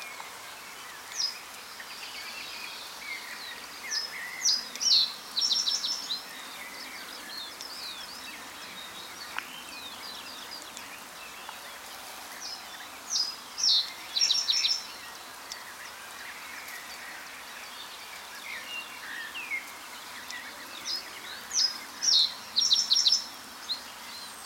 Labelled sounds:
Common Reed Bunting (Emberiza schoeniclus)
- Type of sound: song
- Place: Wetteraukreis (near Frankfurt), Darmstadt, Hessen, Germany
- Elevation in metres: 160
- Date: 2016-06-22 14:00